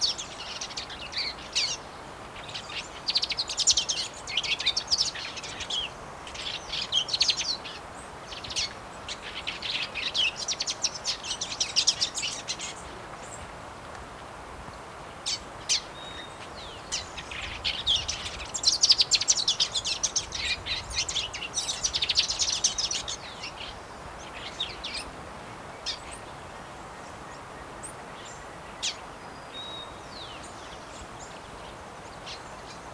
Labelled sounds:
Black-and-white Seedeater (Sporophila luctuosa)
- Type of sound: song